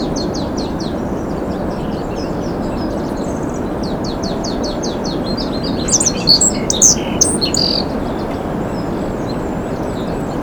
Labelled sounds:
Black-faced Bunting (Emberiza spodocephala)
- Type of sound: song